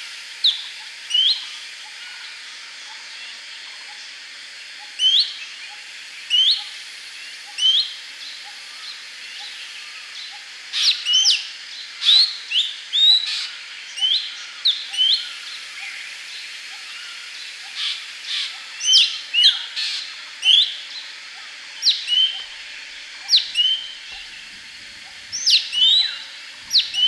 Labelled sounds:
Ashy Drongo (Dicrurus leucophaeus)